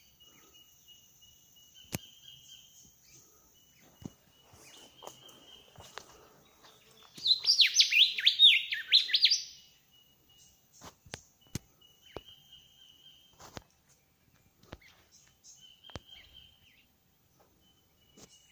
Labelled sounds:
Rufous Whistler (Pachycephala rufiventris)
- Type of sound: song